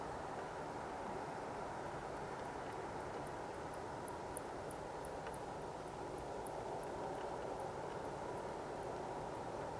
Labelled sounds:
Eurasian Particolored Bat (Vespertilio murinus)
- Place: Viby, Aarhus Municipality, Central Denmark Region, Denmark
- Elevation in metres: 50
- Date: 2024-03-15 01:30
- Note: A bat? from my nocturnal recording